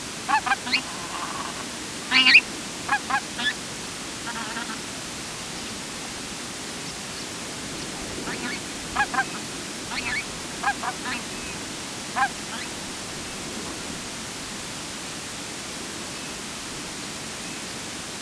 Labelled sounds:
Pink-footed Goose (Anser brachyrhynchus)
- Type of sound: flight call